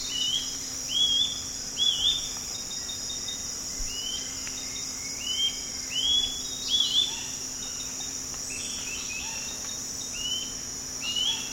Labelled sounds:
Grey-crowned Flatbill (Tolmomyias poliocephalus)